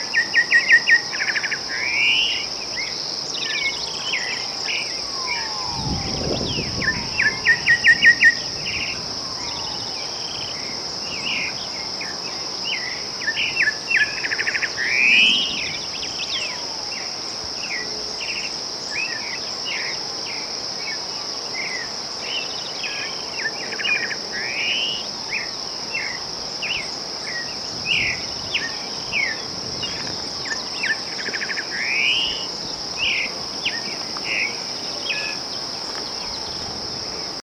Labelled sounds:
Blue-grey Saltator (Saltator coerulescens)
- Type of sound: song